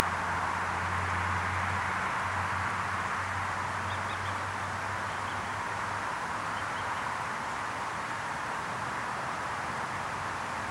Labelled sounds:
Common Moorhen (Gallinula chloropus)
- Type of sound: nocturnal flight call
- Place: Great Britain (near Poynton), Cheshire East, England, United Kingdom
- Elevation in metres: 100
- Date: 2021-03-07 22:00
- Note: Next to a lake with many Coot and Canada Geese, unlike any other calls from the recording High pass filter and normalisation applied to file